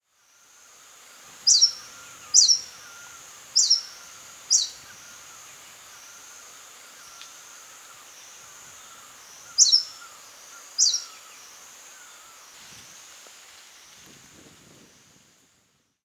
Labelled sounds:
Hume's Leaf Warbler (Phylloscopus humei)
- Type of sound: call
- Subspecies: mandellii
- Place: Phu Chi Dao, Wiang Kaen District, Chiang Rai, Thailand
- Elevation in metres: 1600
- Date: 2023-12-17 12:59